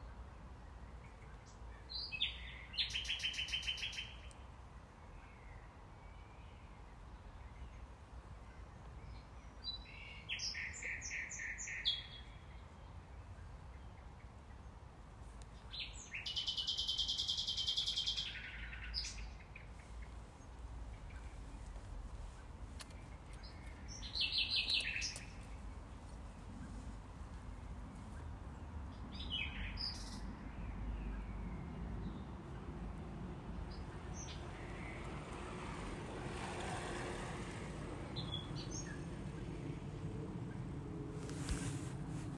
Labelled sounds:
Common Nightingale (Luscinia megarhynchos)
- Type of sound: song